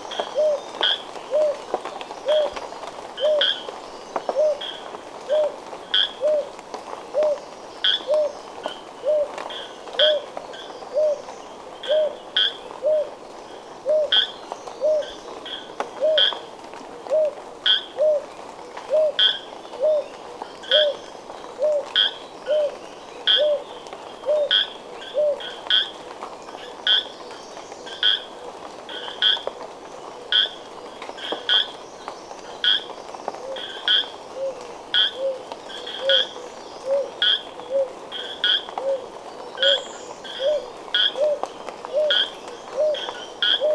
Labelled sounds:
Bronze Ground Dove (Pampusana beccarii)
- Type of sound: song